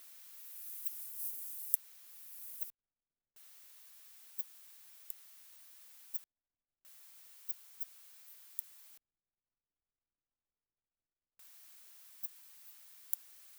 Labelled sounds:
Raymond's Bush-cricket (Yersinella raymondii)
- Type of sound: calling song
- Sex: male
- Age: adult
- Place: Corsica, Gradella, France
- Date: 2006-08-08 01:08
- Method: studio recording